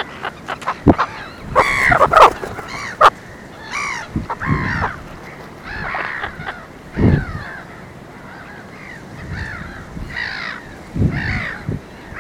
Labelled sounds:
Black-headed Gull (Chroicocephalus ridibundus)
- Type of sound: call